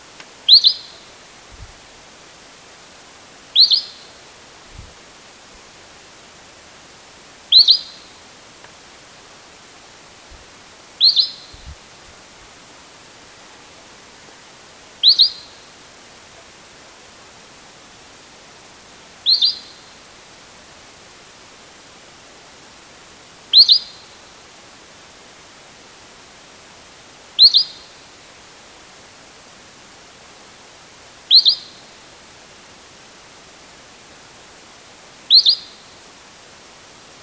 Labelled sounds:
Sombre Greenbul (Andropadus importunus)
- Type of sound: call
- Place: Graaff-Reinet, Western District, Eastern Cape, South Africa
- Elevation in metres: 900
- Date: 2018-06-03 10:00